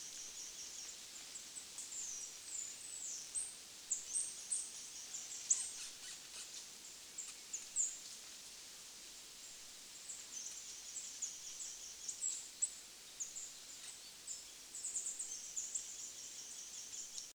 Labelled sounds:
Gilt-edged Tanager (Tangara cyanoventris)
- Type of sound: call